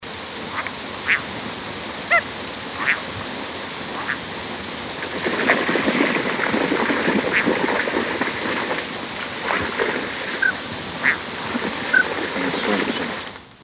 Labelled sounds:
Yellow-billed Pintail (Anas georgica)
- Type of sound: call
- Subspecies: spinicauda
- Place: Santa Cruz: near n side of Lago Cardiel, Argentina
- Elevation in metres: 700
- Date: 1984-02-12